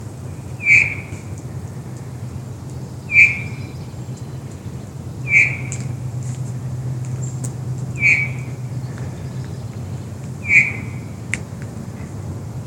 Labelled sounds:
Veery (Catharus fuscescens)
- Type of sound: call
- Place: Milton, Regional Municipality of Halton, Ontario, Canada
- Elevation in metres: 340
- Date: 2021-07-11 11:30
- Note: Plz help ID. Deep woods